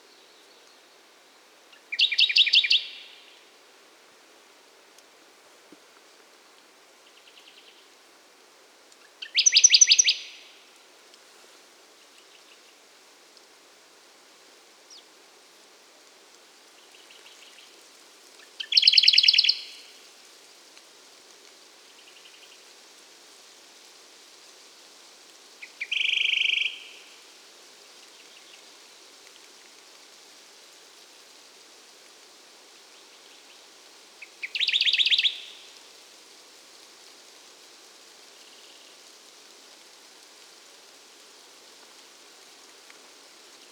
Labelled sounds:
Radde's Warbler (Phylloscopus schwarzi)
- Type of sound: song
- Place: Irkutsky District, Irkutsk Oblast, Russian Federation
- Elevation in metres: 550
- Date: 2019-06-28 12:00